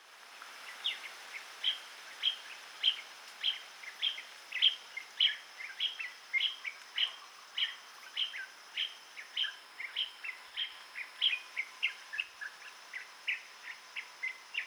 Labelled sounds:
Lesser Honeyguide (Indicator minor)
- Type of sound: song
- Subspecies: teitensis
- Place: Ol Donyo Sabuk National Park, Machakos, Kenya
- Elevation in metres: 1550
- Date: 2019-06-02 09:15